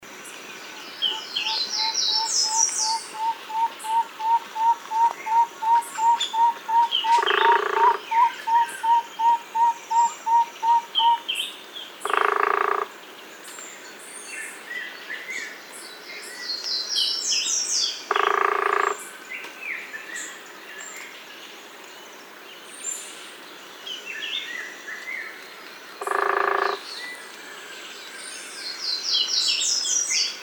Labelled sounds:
Spotted Bamboowren (Psilorhamphus guttatus)
- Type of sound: song
- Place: Intervales State Park. Carmo road, Brazil
- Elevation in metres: 800
- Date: 2003-10-08 06:31
- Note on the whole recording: Montane forest. In dense bamboo. Two songs, one minute apart